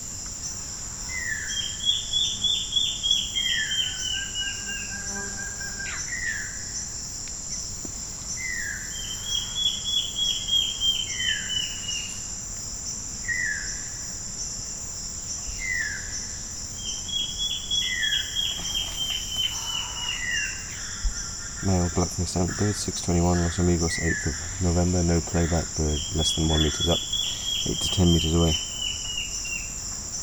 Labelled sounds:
Black-faced Antbird (Myrmoborus myotherinus)
- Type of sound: song